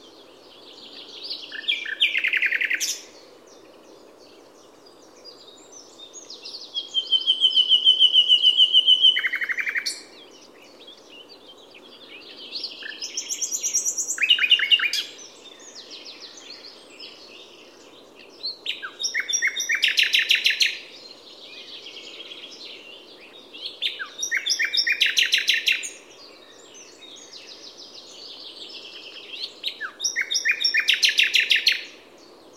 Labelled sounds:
Common Nightingale (Luscinia megarhynchos)
- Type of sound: song